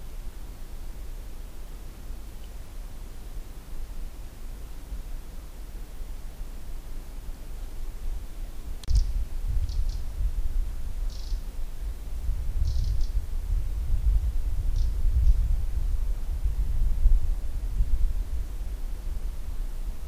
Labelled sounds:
Eurasian Wren (Troglodytes troglodytes)
- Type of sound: call